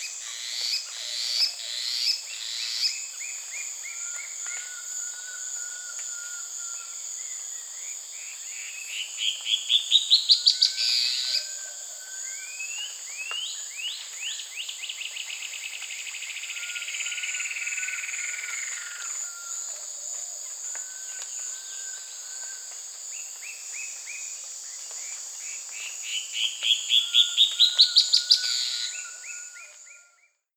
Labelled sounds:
Dusky-throated Antshrike (Thamnomanes ardesiacus)
- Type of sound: song